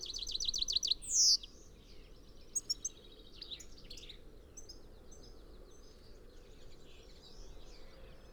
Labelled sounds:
European Goldfinch (Carduelis carduelis)
- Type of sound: call, flight call, song
- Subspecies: britannica
- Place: Ryedale District (near West Lutton), North Yorkshire, England, United Kingdom
- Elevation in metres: 110
- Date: 2023-06-12 06:40